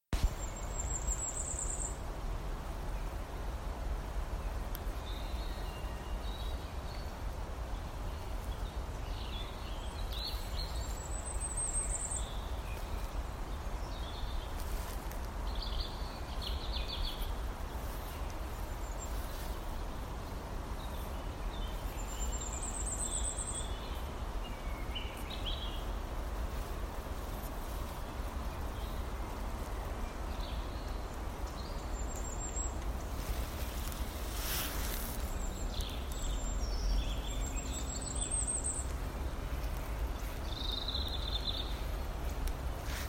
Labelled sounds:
Common Firecrest (Regulus ignicapilla)
- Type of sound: song
- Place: Mittelsachsen (near Freiberg), Chemnitz, Sachsen, Germany
- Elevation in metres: 480
- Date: 2020-04-15 16:30
- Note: Very dense, spruce dominated part of the municipal woods of Freiberg, Saxony. Due to limited visibility, no exact position or height could be determined, but probably in about three to five meters